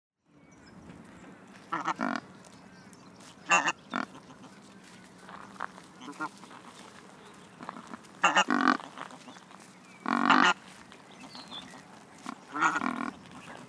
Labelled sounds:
Cape Barren Goose (Cereopsis novaehollandiae)
- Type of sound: call
- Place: Phillip Island (near Newhaven), Bass Coast Shire, Victoria, Australia
- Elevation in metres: 0
- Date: 2020-11-02 08:30